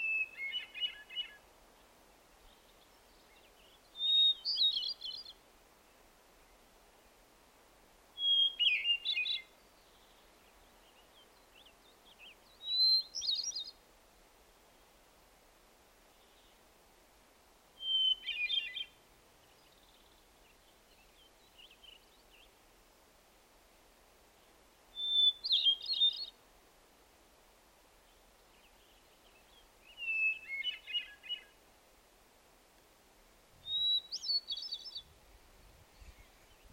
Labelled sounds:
Hermit Thrush (Catharus guttatus)
- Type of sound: song